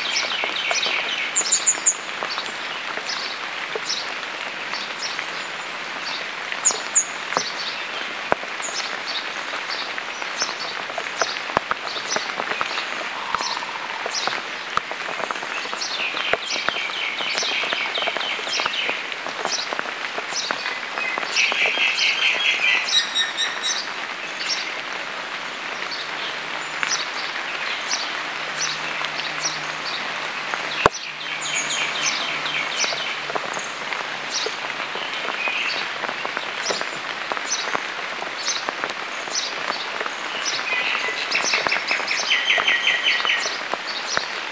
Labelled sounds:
Common Myna (Acridotheres tristis)